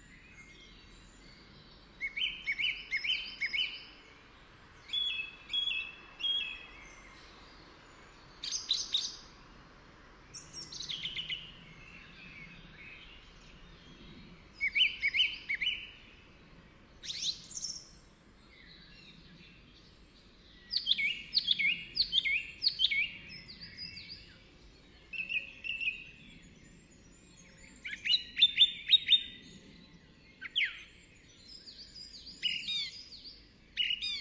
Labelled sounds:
Song Thrush (Turdus philomelos)
- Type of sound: song